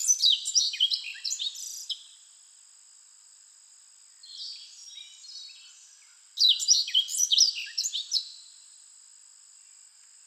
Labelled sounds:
Orange-billed Nightingale-Thrush (Catharus aurantiirostris)
- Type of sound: song